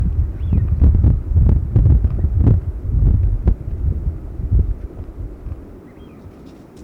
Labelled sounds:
Eurasian Wigeon (Mareca penelope)
- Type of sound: call, flight call, nocturnal flight call
- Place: Stoke-on-Trent, England, United Kingdom
- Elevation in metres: 220
- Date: 2020-03-28 20:20
- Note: recorded during a nocturnal recording session an hour or so after dark, no enhancement. Sounds a bit like Oystercatcher, but with some Wigeon whistle in there too... would welcome any thoughts. Discussion knowledge - all considered that Eurasian Wigeon Mareca penelope was the subject in this recording